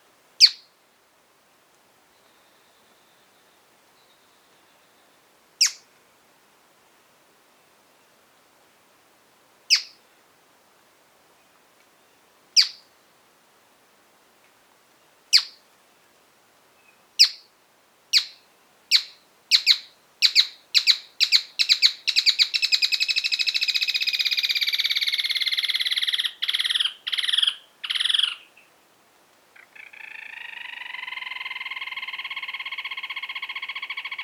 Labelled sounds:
Ash-colored Tapaculo (Myornis senilis)